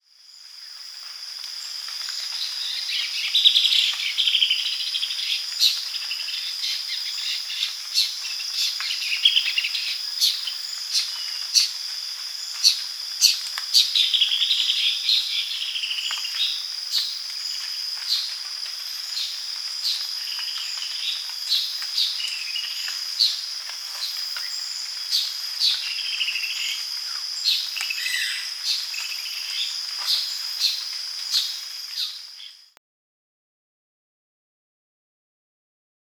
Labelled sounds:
Abbott's Babbler (Malacocincla abbotti)
- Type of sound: begging call, call
- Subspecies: olivacea
- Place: Pulau Ubin, near Noordin, Singapore
- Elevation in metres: 10
- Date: 2021-06-29 07:30